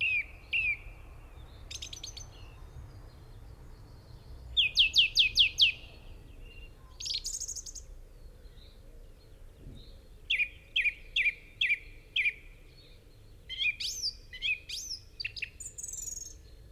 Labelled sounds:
Song Thrush (Turdus philomelos)
- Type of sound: song